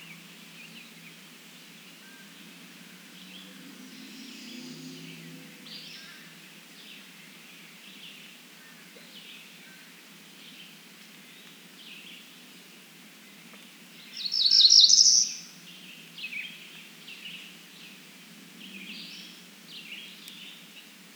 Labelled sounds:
Cerulean Warbler (Setophaga cerulea)
- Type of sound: song